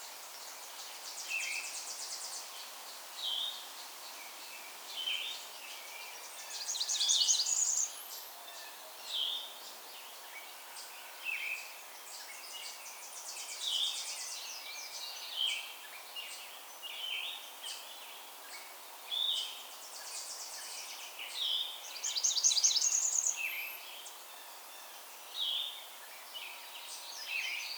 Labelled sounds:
Blackburnian Warbler (Setophaga fusca)
- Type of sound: song